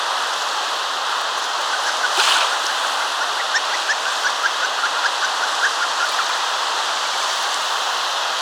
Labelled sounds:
Harlequin Duck (Histrionicus histrionicus)
- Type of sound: call, song
- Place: Northeastern Region, Iceland
- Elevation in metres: 260
- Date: 2018-07-28 18:00